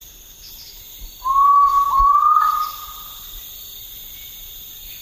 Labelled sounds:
Malayan Peacock-Pheasant (Polyplectron malacense)
- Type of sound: song
- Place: Taman Negara, Pahang, Malaysia
- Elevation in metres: 50
- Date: 2010-08-09